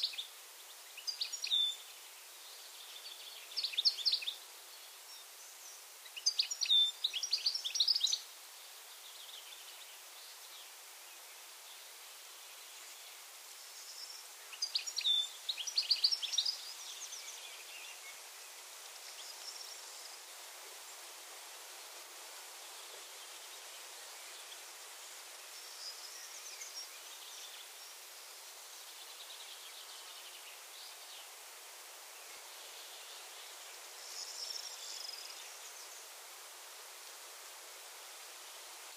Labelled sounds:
European Goldfinch (Carduelis carduelis)